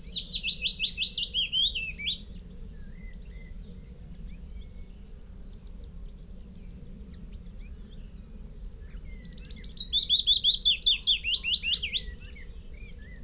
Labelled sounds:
Willow Warbler (Phylloscopus trochilus)
- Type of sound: song